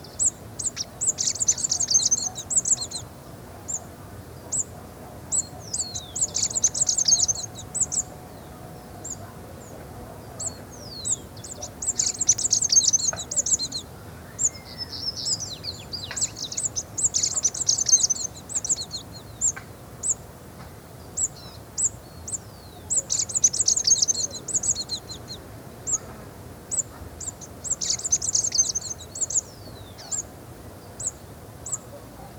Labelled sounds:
Scrub Tanager (Stilpnia vitriolina)
- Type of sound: duet?